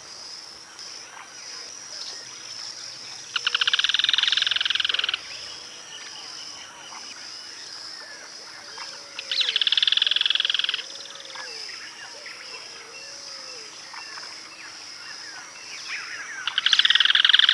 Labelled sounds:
Yellow-chinned Spinetail (Certhiaxis cinnamomeus)